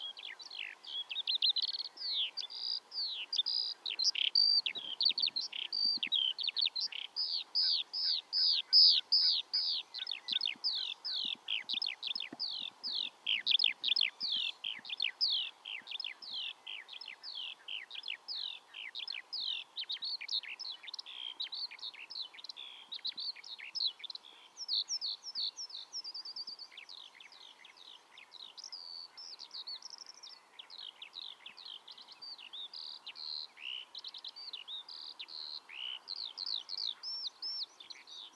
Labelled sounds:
Eurasian Skylark (Alauda arvensis)
- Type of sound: song